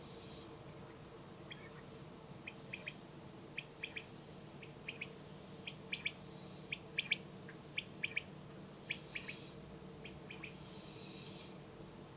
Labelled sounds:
Common Quail (Coturnix coturnix)
- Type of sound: nocturnal flight call
- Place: Coudray, Mayenne, Pays de la Loire, France
- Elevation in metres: 70
- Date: 2021-06-24 02:00